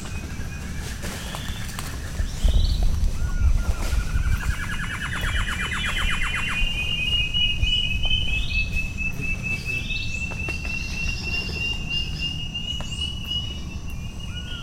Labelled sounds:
Common Paradise Kingfisher (Tanysiptera galatea)